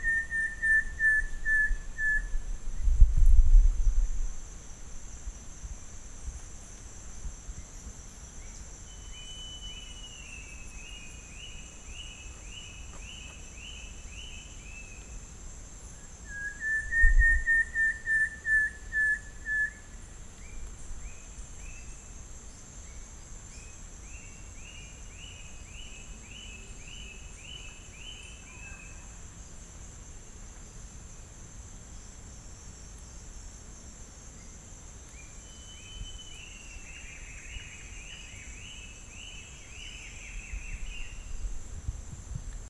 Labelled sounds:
Great Jacamar (Jacamerops aureus)
- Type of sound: song